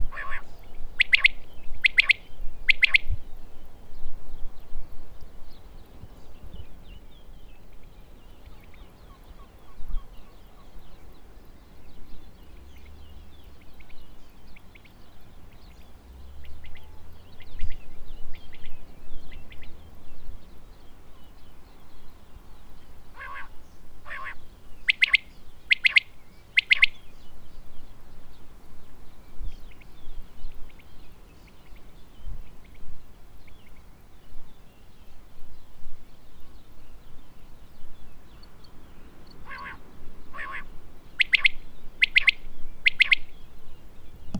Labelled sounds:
Common Quail (Coturnix coturnix)
- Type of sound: song
- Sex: male
- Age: adult
- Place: Aeroporto Norte, Portugal
- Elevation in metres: 50
- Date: 2023-07-16 19:08